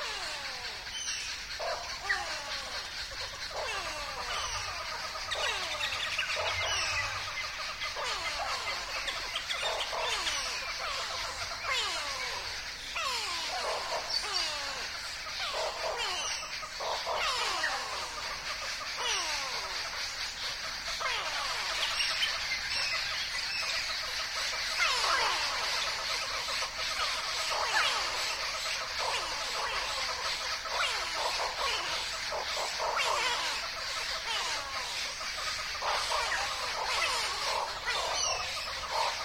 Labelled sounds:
Arrow-marked Babbler (Turdoides jardineii)
- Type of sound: alarm call